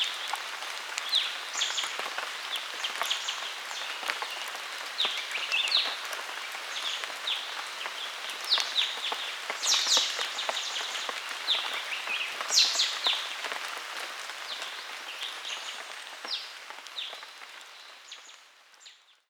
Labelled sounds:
Mountain Bulbul (Ixos mcclellandii)
- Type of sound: call